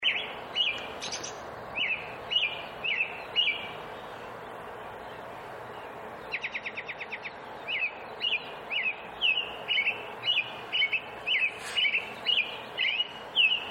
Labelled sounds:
American Robin (Turdus migratorius)
- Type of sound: song
- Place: Arvada, Jefferson County, Colorado, United States
- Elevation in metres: 1700
- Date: 2014-04-06 06:30
- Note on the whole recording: Seen singing from a Silver Maple